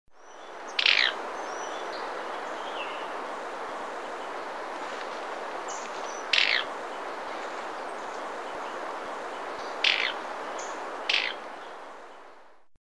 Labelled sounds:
Rufous-crowned Tody-Flycatcher (Poecilotriccus ruficeps)
- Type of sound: call
- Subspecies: rufigenis
- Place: Pichincha: Tandayapa ridge 3 km SSW Tandayapa, Ecuador
- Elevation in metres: 2300